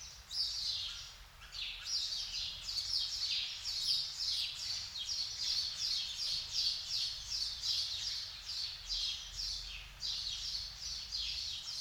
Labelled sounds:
House Sparrow (Passer domesticus)
- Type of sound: call